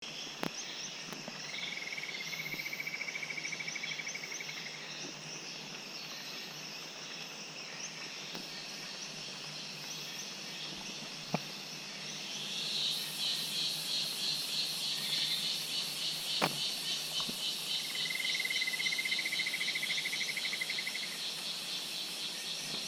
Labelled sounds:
Cinnamon-throated Woodcreeper (Dendrexetastes rufigula)
- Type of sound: song
- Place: Cujubim, Rondônia, Brazil
- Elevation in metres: 110
- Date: 2014-11-12 06:00
- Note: FCF1148 - Fonoteca Casa da Floresta